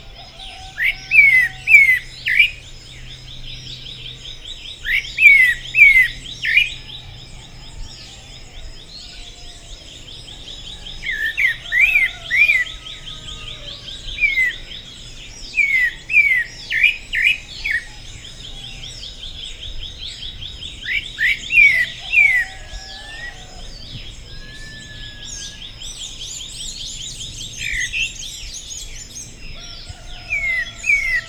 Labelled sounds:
Pale-breasted Thrush (Turdus leucomelas)
- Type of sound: song